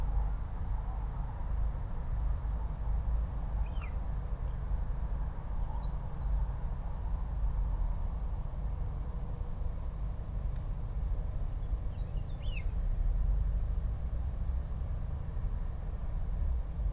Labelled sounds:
Eurasian Wigeon (Mareca penelope)
- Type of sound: nocturnal flight call
- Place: Jarrow, County Durham, Great Britain, United Kingdom
- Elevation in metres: 30
- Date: 2020-11-08 02:25